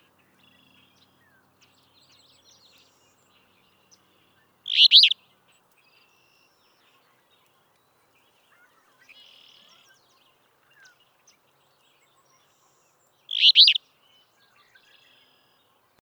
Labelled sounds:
Alder Flycatcher (Empidonax alnorum)